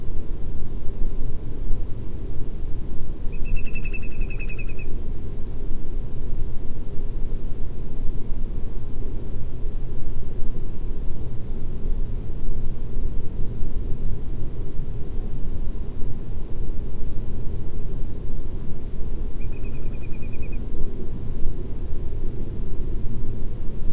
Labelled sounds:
Eurasian Whimbrel (Numenius phaeopus)
- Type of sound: nocturnal flight call
- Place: Minnertsga, Waadhoeke, Friesland, Netherlands
- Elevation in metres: 0
- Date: 2023-05-01 22:30